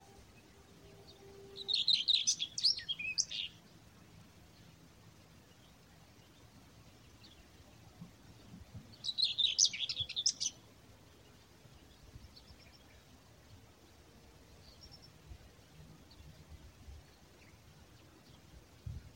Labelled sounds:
Common Whitethroat (Curruca communis)
- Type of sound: song
- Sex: male
- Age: adult
- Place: Kupina, Općina Oprisavci, Brodsko-posavska županija, Croatia
- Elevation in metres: 80
- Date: 2020-04-16 07:30